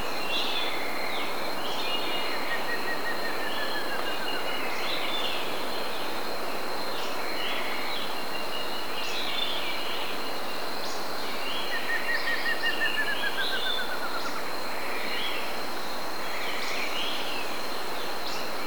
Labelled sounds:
Plain Antvireo (Dysithamnus mentalis)
- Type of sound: song